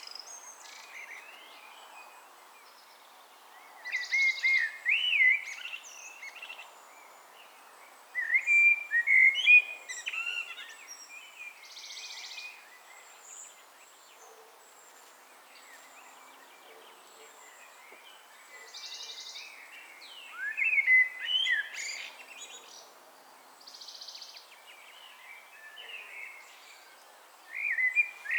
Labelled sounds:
Common Blackbird (Turdus merula)
- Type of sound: song